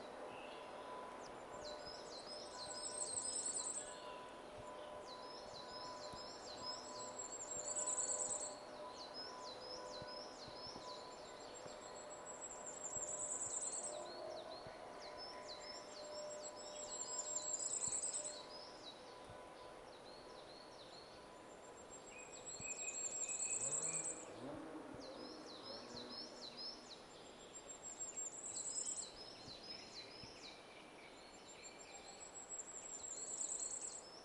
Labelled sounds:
Common Firecrest (Regulus ignicapilla)
- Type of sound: song
- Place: Gmina Krzeszowice (near Psary), chrzanowski, małopolskie, Poland
- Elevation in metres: 420
- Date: 2022-04-09 17:30